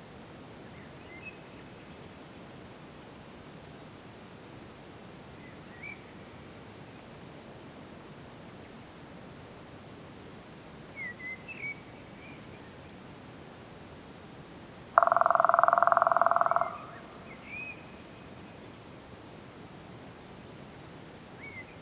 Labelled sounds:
Grey-headed Woodpecker (Picus canus)